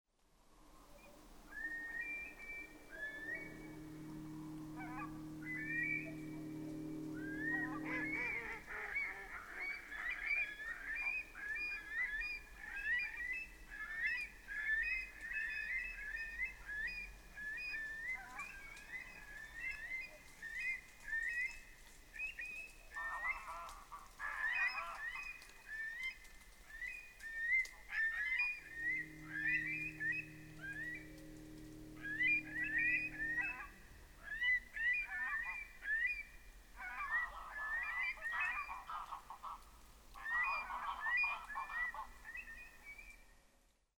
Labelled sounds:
Eurasian Curlew (Numenius arquata)
- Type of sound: call, flight call
- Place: Akcja Siemianowka Bird Ringing Station (near Siemianowka), Podlaskie Voivodeship, Poland
- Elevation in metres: 150
- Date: 2020-10-29 20:00
- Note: Recorded with Wildlife Acoustics SM4. Recorded in shrubs between forest and wetland. Noise from a motorboat in background